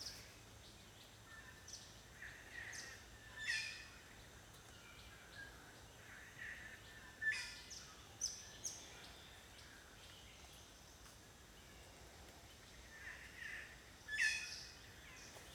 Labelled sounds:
Splendid Starling (Lamprotornis splendidus)
- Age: adult
- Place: Bakoumba, Lekoko, Haut-Ogooue, Gabon
- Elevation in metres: 600
- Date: 2023-07-22 10:00